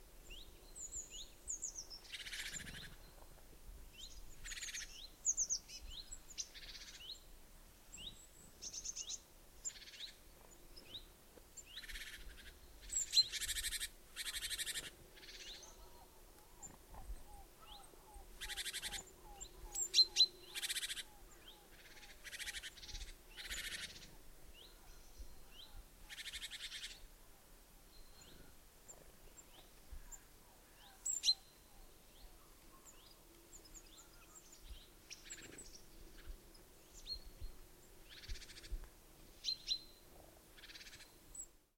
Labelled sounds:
Great Tit (Parus major)